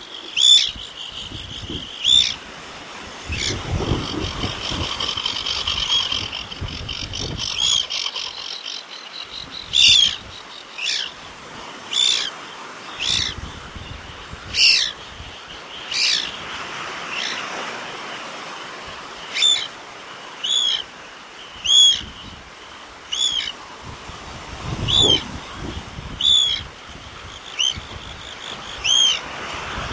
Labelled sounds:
Least Auklet (Aethia pusilla)
- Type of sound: call